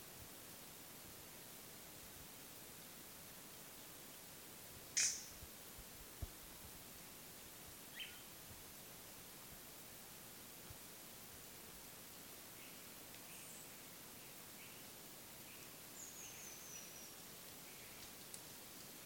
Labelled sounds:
Pin-tailed Manakin (Ilicura militaris)
- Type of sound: song
- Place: Doutor Pedrinho, Santa Catarina, Brazil
- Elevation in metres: 600
- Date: 2018-07-07 08:30